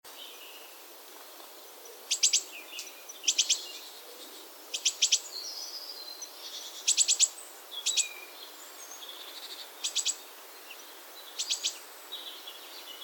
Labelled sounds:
Great Tit (Parus major)
- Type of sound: alarm call
- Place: Geel, Antwerpen, Vlaanderen, Belgium
- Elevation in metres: 20
- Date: 2018-01-26 15:30